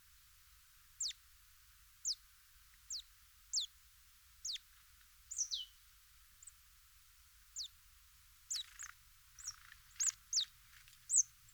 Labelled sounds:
Marsh Tit (Poecile palustris)
- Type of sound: call